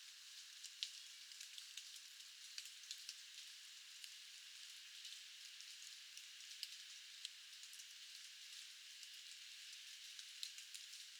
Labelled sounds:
Ovenbird (Seiurus aurocapilla)
- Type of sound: song